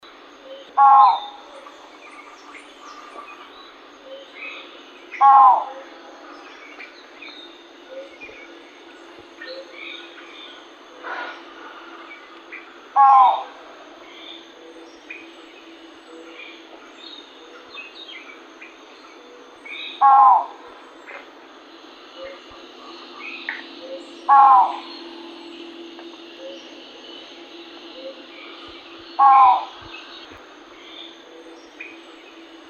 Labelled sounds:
Broad-billed Motmot (Electron platyrhynchum)
- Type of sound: song
- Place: Morro de Calzada, Peru
- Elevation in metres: 1000
- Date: 2011-01-04